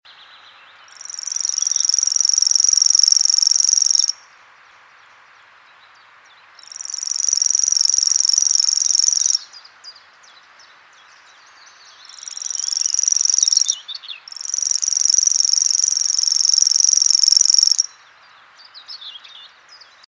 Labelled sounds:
Common Grasshopper Warbler (Locustella naevia)
- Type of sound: song
- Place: Sashul, Knokke-Heist, West-Vlaanderen, Belgium
- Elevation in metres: 10
- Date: 2015-05-01